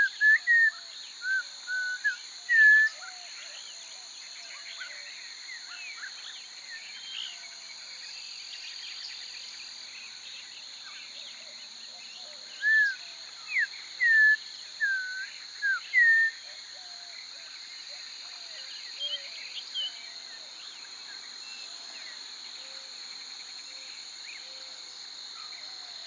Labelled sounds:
Audubon's Oriole (Icterus graduacauda)